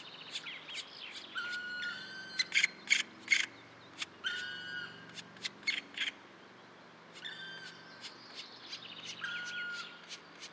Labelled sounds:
Black Woodpecker (Dryocopus martius)